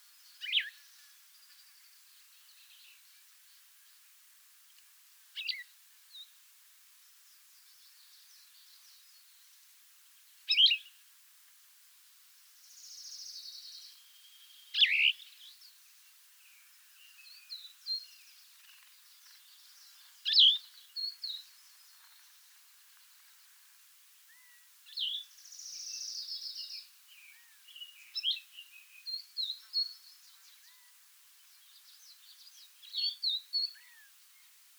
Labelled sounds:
Plumbeous Vireo (Vireo plumbeus)